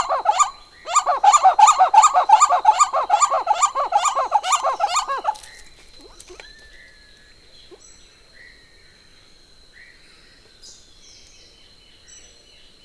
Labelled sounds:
Spot-winged Wood Quail (Odontophorus capueira)